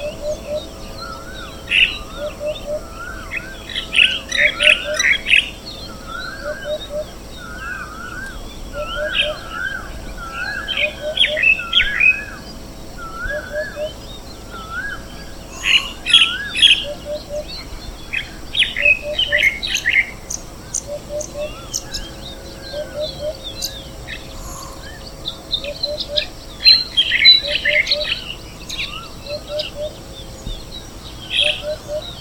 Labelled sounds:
Eurasian Hoopoe (Upupa epops)
- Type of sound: call